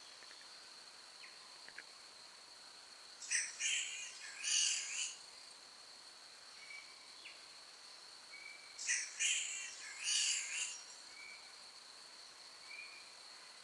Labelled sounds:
Spotted Catbird (Ailuroedus maculosus)
- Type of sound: song